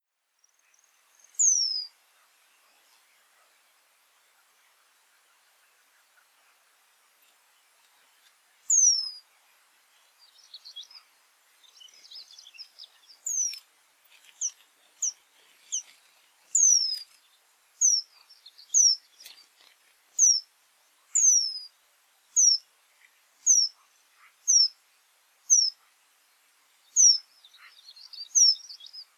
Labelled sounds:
White-crowned Penduline Tit (Remiz coronatus)
- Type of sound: call, song
- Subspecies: coronatus
- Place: Talasskiy Alatau mountains, South Kazakhstan province, Kazakhstan
- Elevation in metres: 1700
- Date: 2012-04-23 08:00